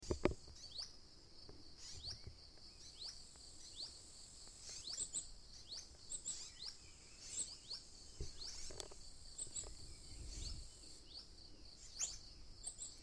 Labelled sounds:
Olive-backed Sunbird (Cinnyris jugularis)
- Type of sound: call
- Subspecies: plateni
- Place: Tangkeno, Kabaena Island, South East Sulawesi, Indonesia
- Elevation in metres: 550
- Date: 2016-06-15 07:00